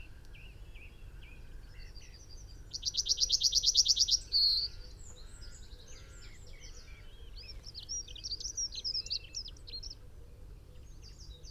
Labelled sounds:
Yellowhammer (Emberiza citrinella)
- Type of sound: song
- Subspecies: citrinella
- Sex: male
- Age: adult
- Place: Ryedale District, (near Helperthorpe), North Yorkshire, England, United Kingdom
- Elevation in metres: 80
- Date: 2021-02-22 07:09